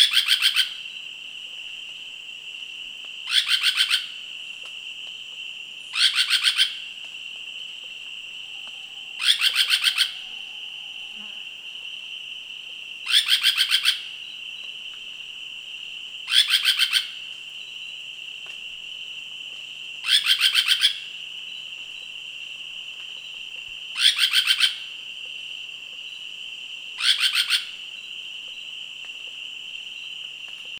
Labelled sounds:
Para Foliage-gleaner (Automolus paraensis)
- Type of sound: canto